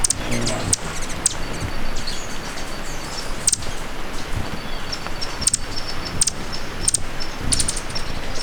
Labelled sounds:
Black-throated Brilliant (Heliodoxa schreibersii)
- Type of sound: call
- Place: Wild Sumaco Lodge, Cantón Archidona, Napo, Ecuador
- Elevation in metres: 1500
- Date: 2024-03-08 11:04